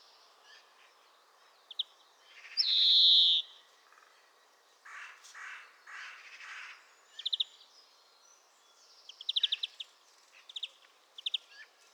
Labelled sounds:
European Greenfinch (Chloris chloris)
- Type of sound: song